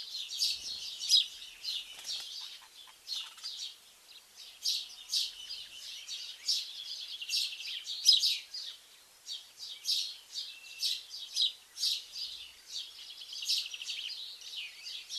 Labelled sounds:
House Sparrow (Passer domesticus)